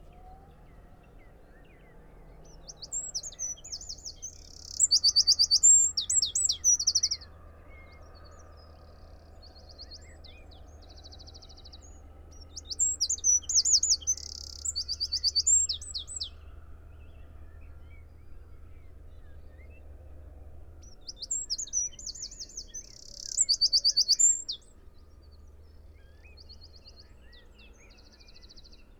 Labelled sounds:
Eurasian Wren (Troglodytes troglodytes)
- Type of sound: song
- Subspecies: troglodytes
- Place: Ryedale District, (near Helperthorpe), North Yorkshire, England, United Kingdom
- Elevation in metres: 80
- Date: 2020-04-02 06:10